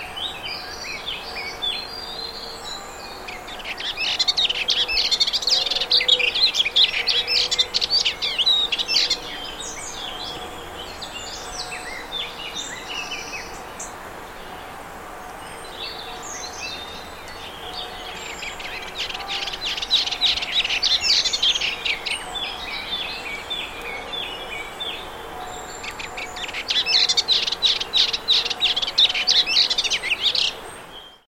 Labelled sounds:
Melodious Warbler (Hippolais polyglotta)
- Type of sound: song